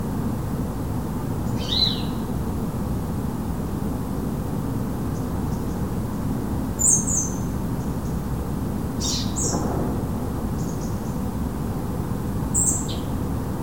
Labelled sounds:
European Robin (Erithacus rubecula)
- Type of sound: call, song
- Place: Amersfoort, Graaf Janlaan, Utrecht, Netherlands
- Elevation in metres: 10
- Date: 2018-11-15 06:30
- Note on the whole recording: I thought of a redwing or a song thrush imitating a Brambling